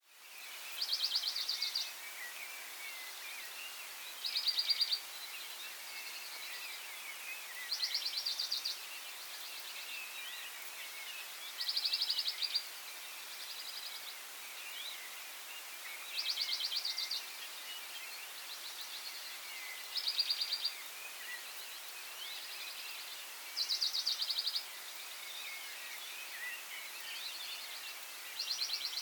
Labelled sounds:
Western Bonelli's Warbler (Phylloscopus bonelli)
- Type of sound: call, song
- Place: Saint-denis, Valle d'Aosta, Valle d'Aosta, Italy
- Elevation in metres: 1100
- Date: 2021-06-01 05:08